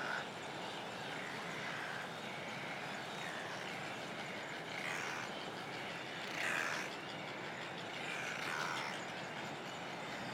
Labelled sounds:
Brown Noddy (Anous stolidus)
- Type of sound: nocturnal flight call